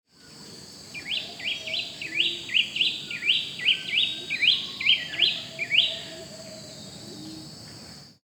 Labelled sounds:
Macleay's Honeyeater (Xanthotis macleayanus)
- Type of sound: song
- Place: Mona Mona, Mareeba Shire, Queensland, Australia
- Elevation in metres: 460
- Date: 2023-02-10 08:00